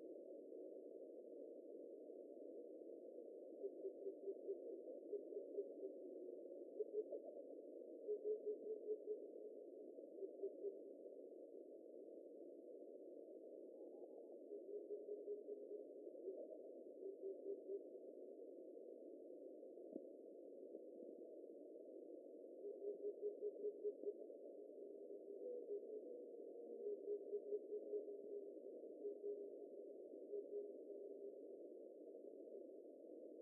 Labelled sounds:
Oriental Cuckoo (Cuculus optatus)
- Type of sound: song